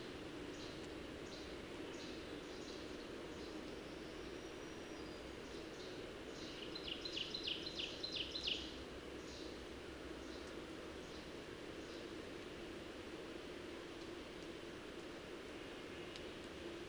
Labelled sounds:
Ovenbird (Seiurus aurocapilla)
- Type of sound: song